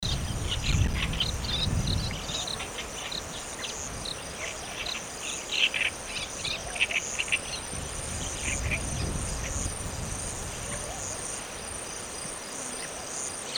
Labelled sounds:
Great Reed Warbler (Acrocephalus arundinaceus)
- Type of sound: song
- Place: West Gonja, Northern, Ghana
- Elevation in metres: 120
- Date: 2015-12-07 09:00